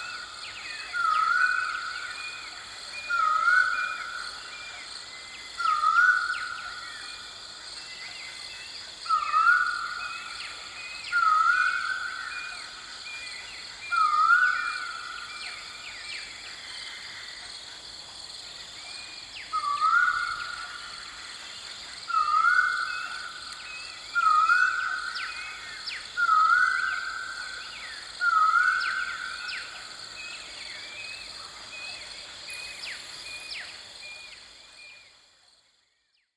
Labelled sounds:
Pacific Koel (Eudynamys orientalis)
- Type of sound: song